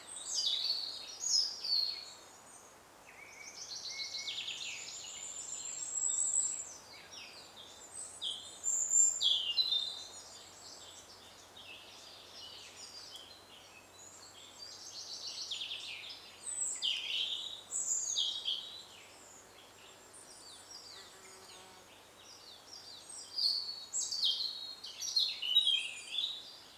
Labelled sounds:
European Robin (Erithacus rubecula)
- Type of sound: song